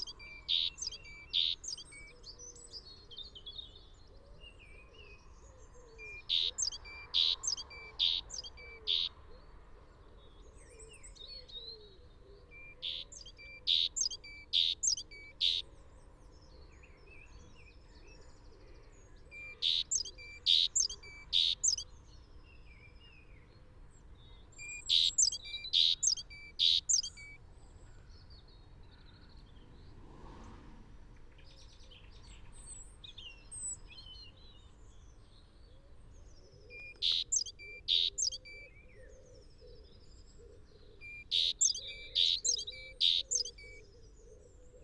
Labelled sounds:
Great Tit (Parus major)